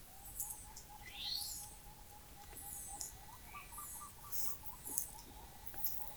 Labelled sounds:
Spotted Towhee (Pipilo maculatus)
- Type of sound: call
- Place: Peña Chulel, San Cristóbal de las Casas, Chiapas, Mexico
- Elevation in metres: 2500
- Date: 2021-08-28 08:30